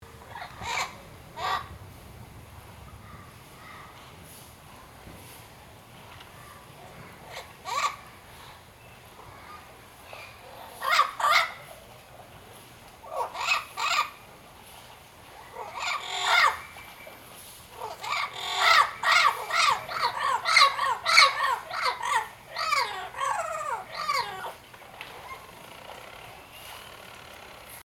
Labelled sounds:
Turquoise-fronted Amazon (Amazona aestiva)
- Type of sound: call
- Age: adult
- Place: Aymara Lodge, Poconé, Mato Grosso, Brazil
- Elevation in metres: 130
- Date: 2023-09-17 08:00
- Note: Two individuals about 5m away in large bush on lodge grounds